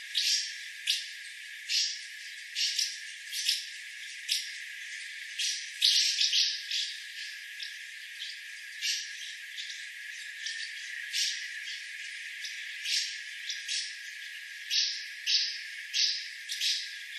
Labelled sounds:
Common House Martin (Delichon urbicum)